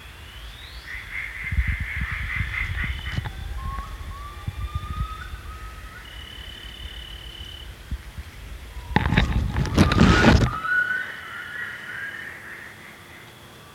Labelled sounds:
Sickle-winged Guan (Chamaepetes goudotii)
- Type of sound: call